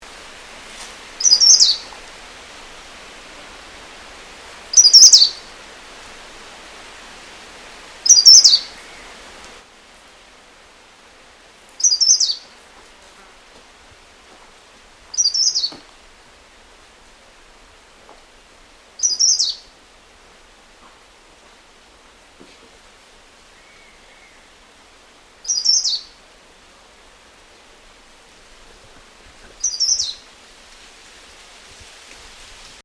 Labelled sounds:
Grey-hooded Warbler (Phylloscopus xanthoschistos)
- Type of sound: song
- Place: Bompu, Arunachal Pradesh, India
- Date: 2009-02-16